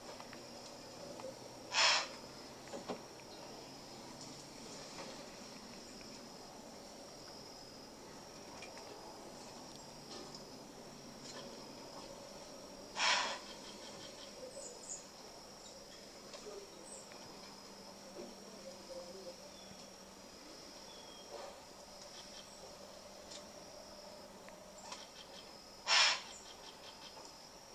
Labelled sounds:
Crested Satinbird (Cnemophilus macgregorii)
- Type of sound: call
- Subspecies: sanguineus
- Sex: male
- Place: Kumul Lodge, Enga province, Papua New Guinea
- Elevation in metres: 2400
- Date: 2019-09-10 14:30
- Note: Very pleased to get 3 calls from a male, the usual sharp bark